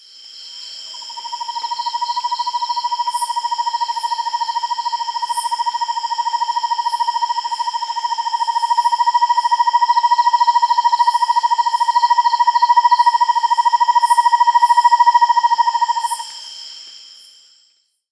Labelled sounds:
Asian Barred Owlet (Glaucidium cuculoides)
- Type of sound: call
- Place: Huai Kha Khaeng Wildlife Sanctuary, Chang Wat Nakhon Sawan, Thailand
- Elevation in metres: 220
- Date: 2014-12-07 19:00